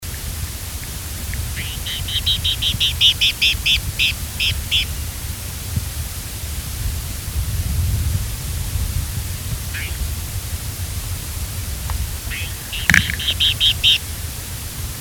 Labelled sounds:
Steinbach's Canastero (Pseudasthenes steinbachi)
- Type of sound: chatter
- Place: Salta: Los Colorados (4), PN Cardones, Argentina
- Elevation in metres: 2805
- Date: 2019-01-22 11:10
- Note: Pair 4 in response to playback of song from San Luis. On or near red soil